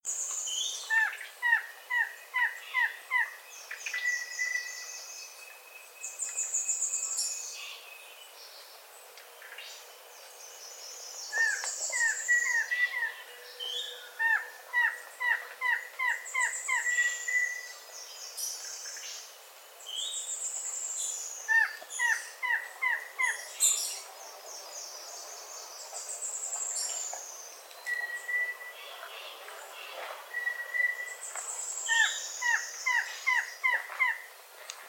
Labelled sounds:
Uniform Antshrike (Thamnophilus unicolor)
- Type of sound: song
- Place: Septimo Paraiso, Mindo, Pichincha, Ecuador
- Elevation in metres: 1400
- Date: 2017-09-22 08:30